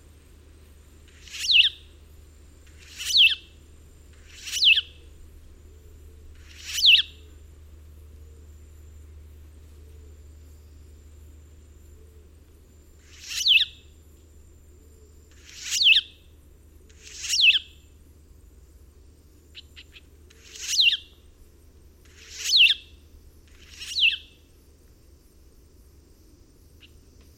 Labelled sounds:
Island Monarch (Monarcha cinerascens)
- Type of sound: call